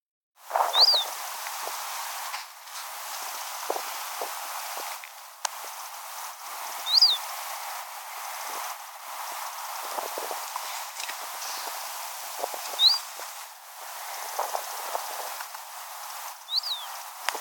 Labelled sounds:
Lesser Shrike-Tyrant (Agriornis murinus)
- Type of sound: call
- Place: Peninsula Valdes-Puerto Piramides, Chubut, Argentina
- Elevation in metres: 50
- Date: 2016-01-25 15:20